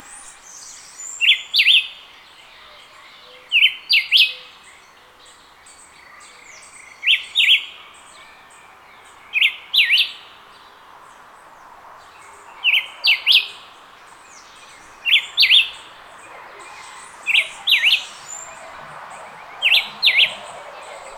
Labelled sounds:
Black-whiskered Vireo (Vireo altiloquus)
- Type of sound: Song
- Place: Santo Domingo Botanical Gardens, Santo Domingo, Dominican Republic
- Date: 2012-03-17